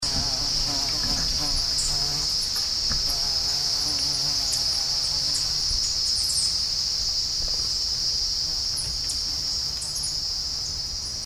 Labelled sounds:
Multicolored Tanager (Chlorochrysa nitidissima)
- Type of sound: call, song
- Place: Apia, Reserva Forestal de AguaBonita (Risaralda), Colombia
- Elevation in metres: 1780
- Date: 2012-07-24 09:59